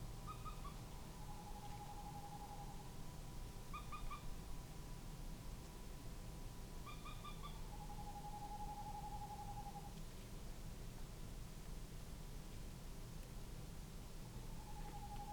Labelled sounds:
Tawny Owl (Strix aluco)